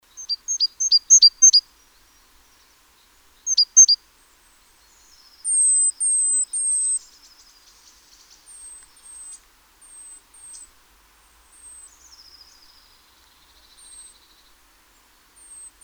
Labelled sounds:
Great Tit (Parus major)
- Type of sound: alarm call, song
- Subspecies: major
- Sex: male
- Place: Warszawa (near Warsaw), Warszawa, Masovian Voivodeship, Poland
- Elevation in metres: 70
- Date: 2013-02-26 15:20
- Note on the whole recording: Beginning from the song verse, Russian type of call in background, alarm on something maybe Sparrow hawk